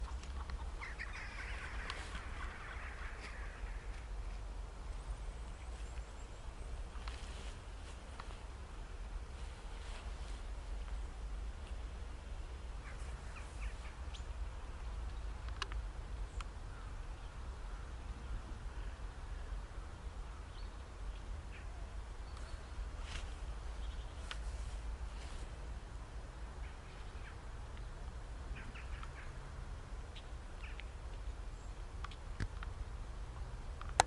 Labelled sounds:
Western Jackdaw (Coloeus monedula)
- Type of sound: call, flight call
- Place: Gmina Kęty (near Kęty), Powiat oświęcimski, Małopolskie, Poland
- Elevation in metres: 280
- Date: 2021-12-29 11:20